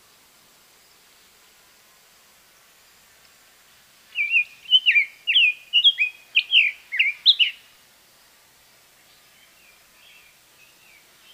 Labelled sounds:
Summer Tanager (Piranga rubra)
- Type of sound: song